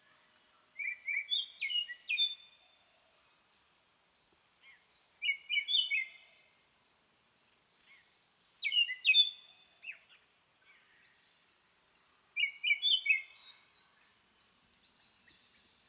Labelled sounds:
Japanese Thrush (Turdus cardis)
- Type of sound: song